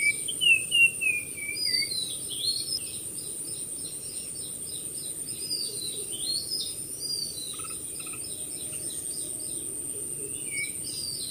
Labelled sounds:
Puff-throated Babbler (Pellorneum ruficeps)
- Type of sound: song